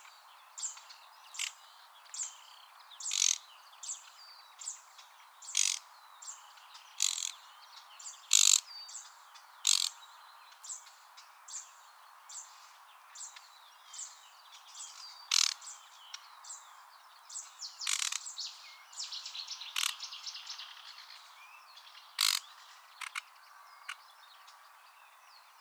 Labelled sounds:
Sedge Warbler (Acrocephalus schoenobaenus)
- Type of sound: call